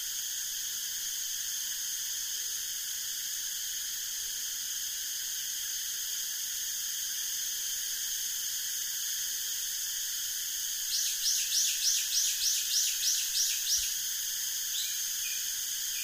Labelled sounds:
Brown-eared Bulbul (Hypsipetes amaurotis)
- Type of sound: call